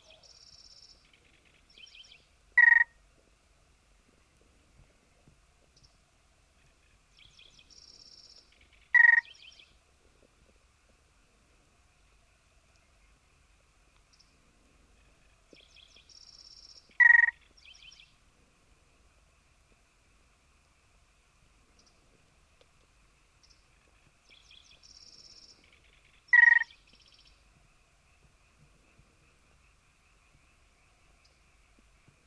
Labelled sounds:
Swinhoe's Rail (Coturnicops exquisitus)
- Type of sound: song